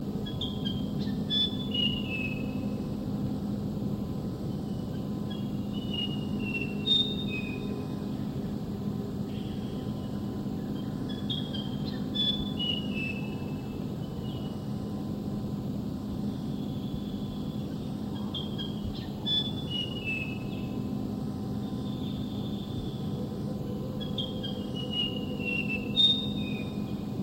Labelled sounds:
Northern Fantail (Rhipidura rufiventris)
- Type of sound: song
- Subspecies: gularis
- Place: Waropen Atas, Papua, Indonesia
- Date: 2007-05-15 05:35